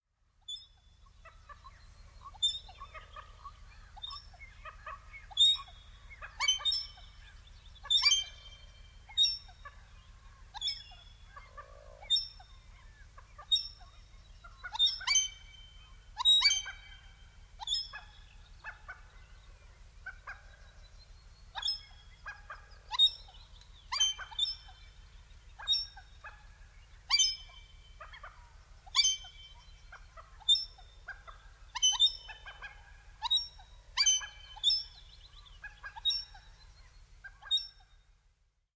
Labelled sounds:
Common Gull (Larus canus)
- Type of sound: call
- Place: Holmögadd, Västerbottens län, Sweden
- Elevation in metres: 0
- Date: 2019-05-19 22:00